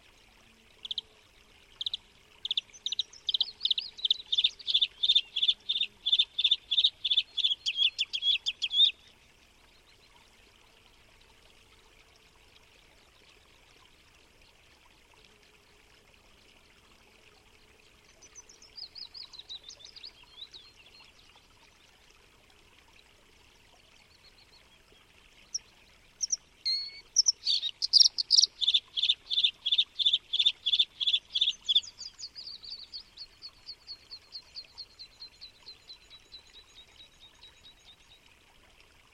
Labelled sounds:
Bluethroat (Luscinia svecica)
- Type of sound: song